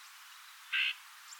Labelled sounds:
Common Whitethroat (Curruca communis)
- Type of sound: alarm call
- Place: City of Matlosana (near Orkney), Southern DC, North West, South Africa
- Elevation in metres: 1300
- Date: 2020-02-29 15:00
- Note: Single call